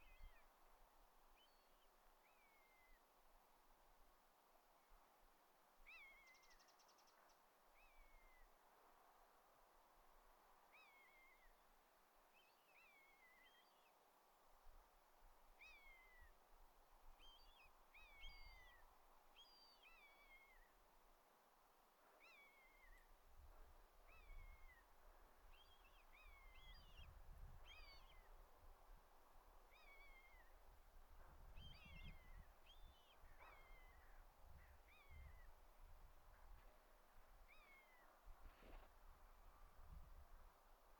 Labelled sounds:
Common Buzzard (Buteo buteo)
- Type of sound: call